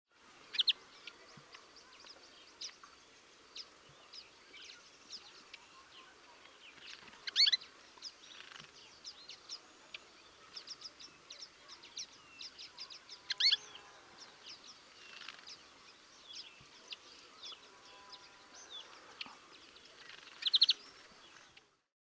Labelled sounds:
Yellow-crowned Canary (Serinus flavivertex)
- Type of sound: call
- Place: Goba area, Ethiopia
- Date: 2015-12-09 17:30